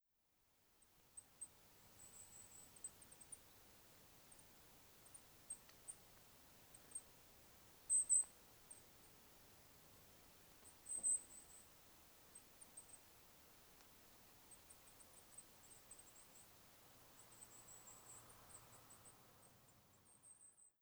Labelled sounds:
Goldcrest (Regulus regulus)
- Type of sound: call
- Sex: female, male
- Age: adult
- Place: Montagna dei Fiori, AP, Italy
- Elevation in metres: 1100
- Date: 2020-01-18 16:00
- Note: Small flock feeding in mixed wood